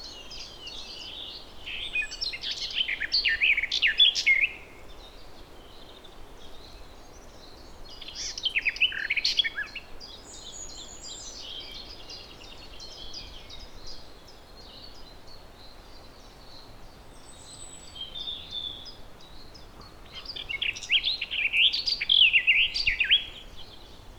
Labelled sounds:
Garden Warbler (Sylvia borin)
- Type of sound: song